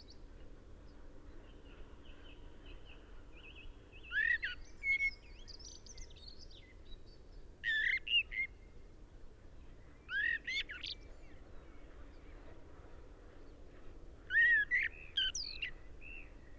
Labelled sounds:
Common Blackbird (Turdus merula)
- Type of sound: song